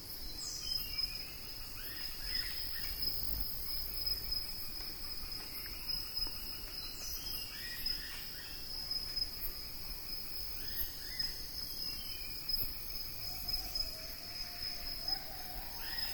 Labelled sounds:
Banggai Crow (Corvus unicolor)
- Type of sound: call